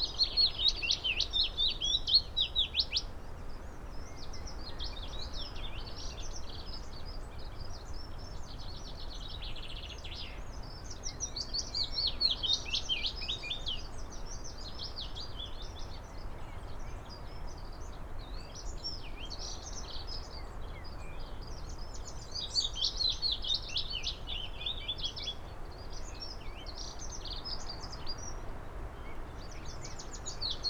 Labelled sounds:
Willow Warbler (Phylloscopus trochilus)
- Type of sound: song